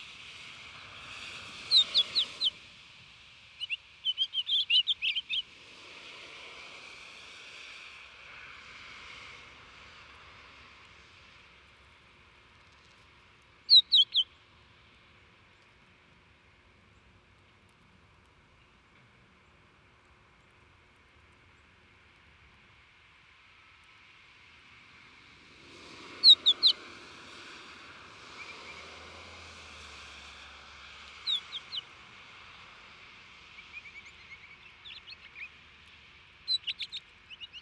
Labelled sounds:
Pine Grosbeak (Pinicola enucleator)
- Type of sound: call